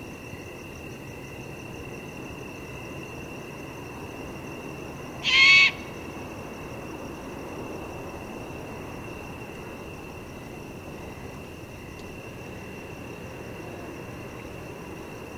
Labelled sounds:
Great Horned Owl (Bubo virginianus)
- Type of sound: begging call